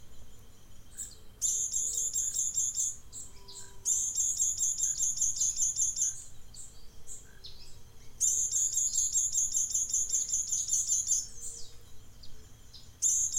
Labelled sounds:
White-throated Hummingbird (Leucochloris albicollis)
- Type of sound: song
- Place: Botucatu, São Paulo, Brazil
- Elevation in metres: 850
- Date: 2018-07-23 09:00